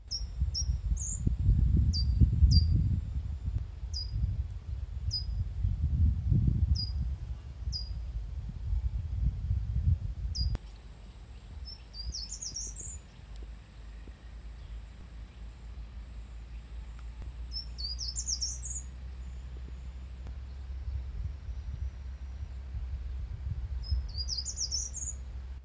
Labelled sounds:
Short-toed Treecreeper (Certhia brachydactyla)
- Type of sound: song, subsong
- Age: adult
- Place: Ronda (Los Prados), Málaga, Andalucía, Spain
- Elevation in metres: 750
- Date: 2019-10-01 13:00